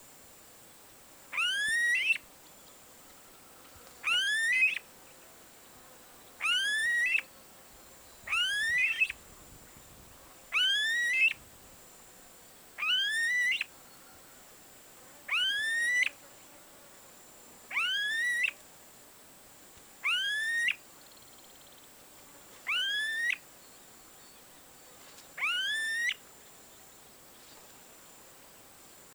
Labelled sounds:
Smooth-billed Ani (Crotophaga ani)
- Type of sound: alarm call